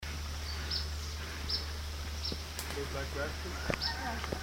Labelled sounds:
Yellow-bellied Flycatcher (Empidonax flaviventris)
- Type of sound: call
- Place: Cerro Guanacaure, Dept. of Choluteca, Honduras
- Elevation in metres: 850
- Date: 2015-12-12 07:00